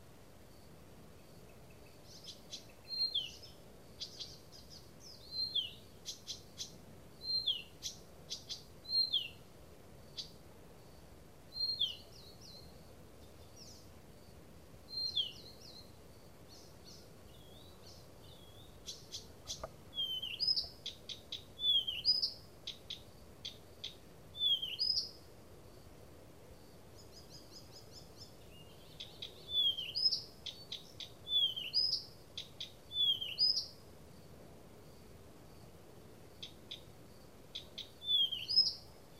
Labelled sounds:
Blyth's Reed Warbler (Acrocephalus dumetorum)
- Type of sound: song
- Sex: male
- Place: Bielsk Podlaski (near Topczykały), bielski, podlaskie, Poland
- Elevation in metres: 160
- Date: 2015-06-03 02:00